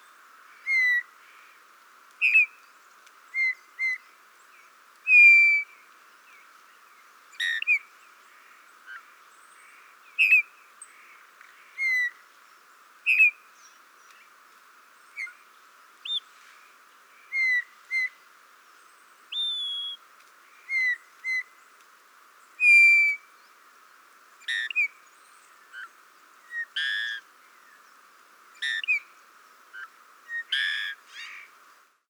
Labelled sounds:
Eurasian Bullfinch (Pyrrhula pyrrhula)
- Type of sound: song